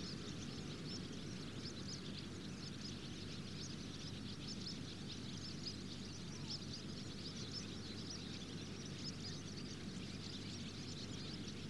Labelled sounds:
Barn Swallow (Hirundo rustica)
- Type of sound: call